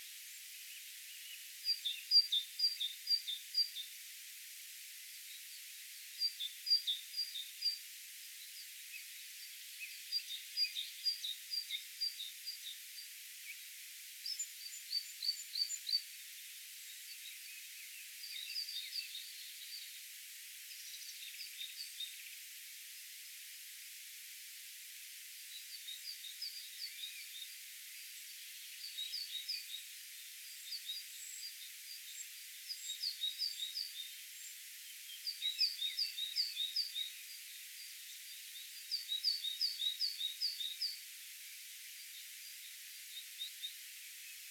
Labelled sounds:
Great Tit (Parus major)
- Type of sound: song